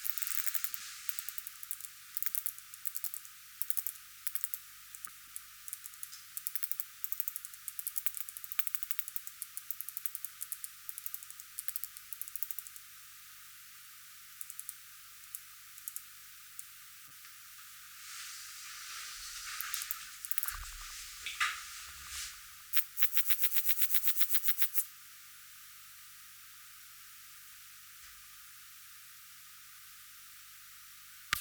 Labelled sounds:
Sickle-bearing Bush-cricket (Phaneroptera falcata)
- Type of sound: calling song